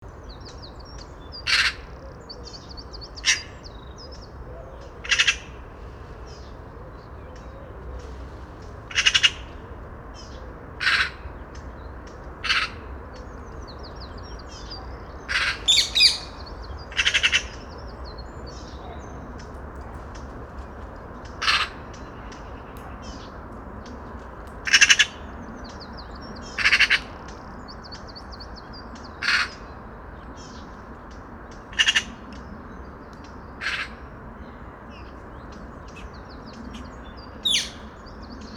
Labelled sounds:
Eurasian Magpie (Pica pica)
- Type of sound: call
- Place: Paris, Paris, Île-de-France, France
- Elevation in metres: 50
- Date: 2013-06-14 07:30